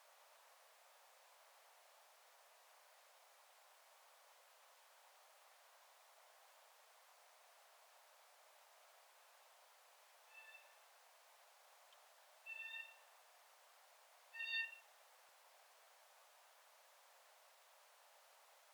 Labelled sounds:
Eurasian Coot (Fulica atra)
- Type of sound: flight call